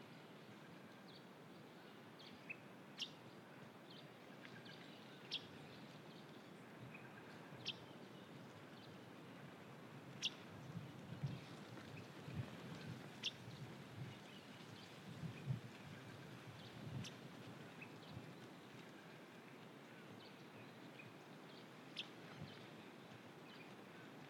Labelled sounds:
Red Tanager (Piranga flava)
- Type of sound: call
- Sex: male
- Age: adult
- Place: Lagunillas, Cordillera, Santa Cruz Department, Bolivia
- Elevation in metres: 900
- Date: 2021-06-27 16:51